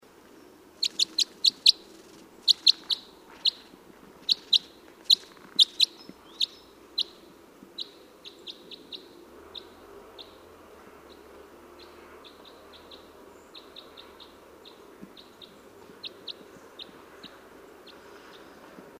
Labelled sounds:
Red Crossbill (Loxia curvirostra)
- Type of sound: flight call
- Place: Navàs, el Bages, Catalunya, Spain
- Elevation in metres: 360
- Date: 2020-12-07 10:00